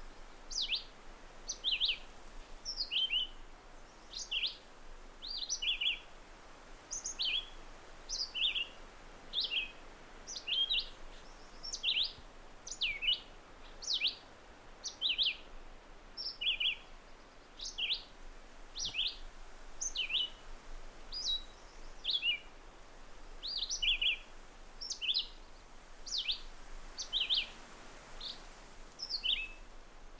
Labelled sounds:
Philadelphia Vireo (Vireo philadelphicus)
- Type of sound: song